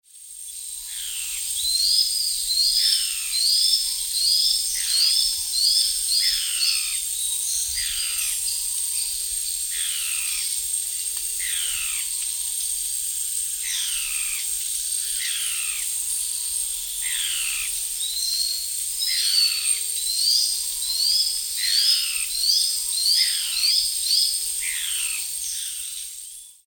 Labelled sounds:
Lanceolated Monklet (Micromonacha lanceolata)
- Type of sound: song
- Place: Esmeraldas: Agua Blanca, Río Chimbagal, Ecuador
- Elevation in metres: 80
- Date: 2001-05-20